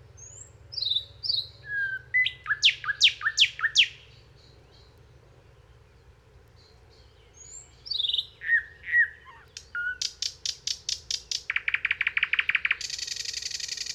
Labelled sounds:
Thrush Nightingale (Luscinia luscinia)
- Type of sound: song